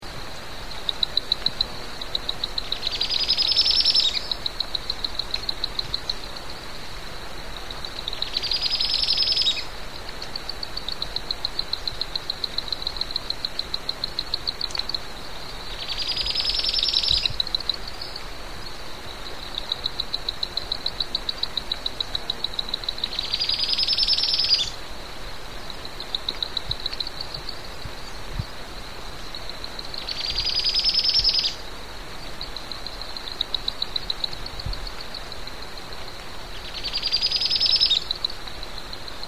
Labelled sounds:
Black-throated Thistletail (Asthenes harterti)
- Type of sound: song
- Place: Cotapata Trail (behind the petrol station), La Paz 2950 -, Bolivia
- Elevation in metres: 3150
- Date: 1993-11-08 12:00